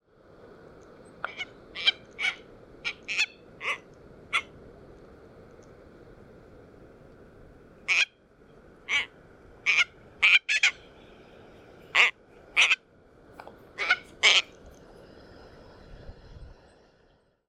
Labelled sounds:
Red-tailed Tropicbird (Phaethon rubricauda)
- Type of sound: flight call
- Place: Tuamotus Islands, The Tuamotu and Gambier Islands, France
- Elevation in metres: 0
- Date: 2021-01-23 09:00